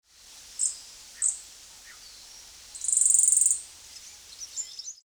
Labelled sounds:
Chestnut-backed Sparrow-Weaver (Plocepasser rufoscapulatus)
- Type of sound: call
- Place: Mwekera Forestry College, Kitwe, Copperbelt, Zambia
- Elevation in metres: 1200
- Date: 2020-04-19